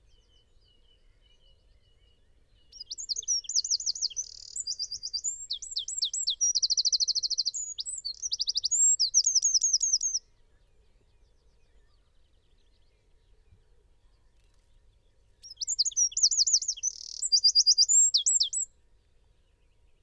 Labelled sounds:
Eurasian Wren (Troglodytes troglodytes)
- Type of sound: song
- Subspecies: troglodytes
- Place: Ryedale District (near Helperthorpe), North Yorkshire, England, United Kingdom
- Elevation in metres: 80
- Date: 2023-04-23 06:28